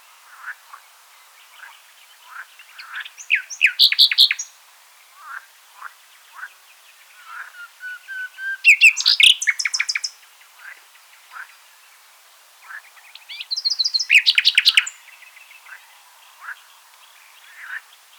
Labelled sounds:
Common Nightingale (Luscinia megarhynchos)
- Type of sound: song